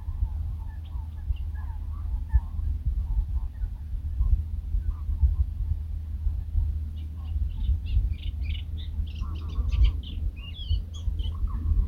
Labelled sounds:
Moustached Warbler (Acrocephalus melanopogon)
- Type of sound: song